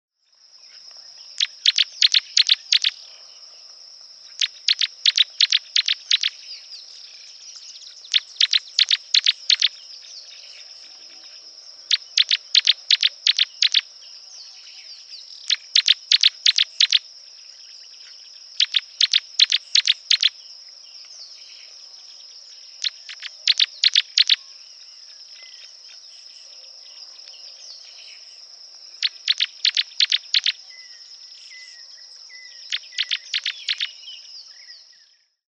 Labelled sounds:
Grey-backed Camaroptera (Camaroptera brevicaudata)
- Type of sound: song
- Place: Kilimanjaro Golf and Wildlife Estate, Usa River, Arusha, Tanzania
- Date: 2019-10-28 06:30